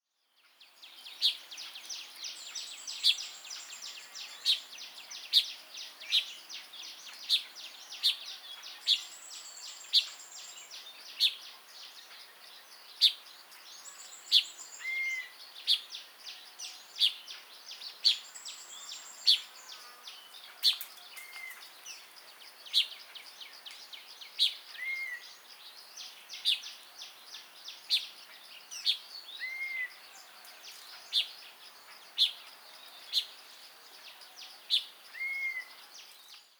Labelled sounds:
Abbott's Babbler (Malacocincla abbotti)
- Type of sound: call
- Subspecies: altera
- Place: Nong Pen (track north), Vientiane Prefecture, Laos
- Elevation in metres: 180
- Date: 2023-03-18 07:30